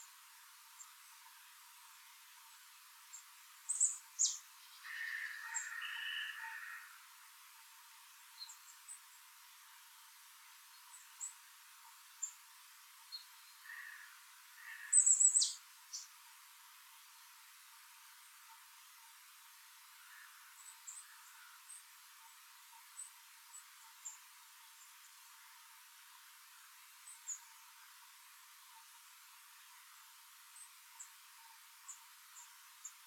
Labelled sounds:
Marsh Tit (Poecile palustris)
- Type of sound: call